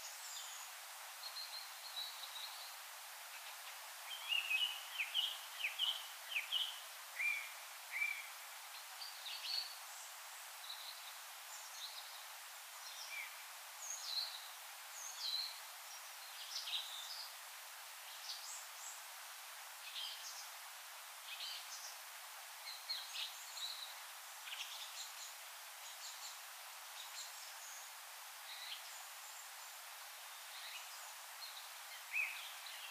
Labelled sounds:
Song Thrush (Turdus philomelos)